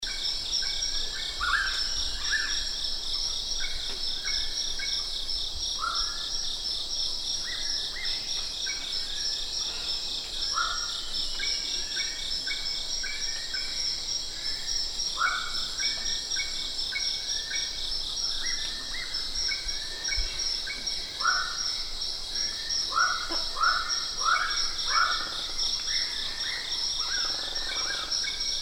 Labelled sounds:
Blue-winged Pitta (Pitta moluccensis)
- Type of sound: song
- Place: Ulu Mudah, Kedah (nr Earth Lodge), Malaysia
- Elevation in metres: 120
- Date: 2011-11-14 06:55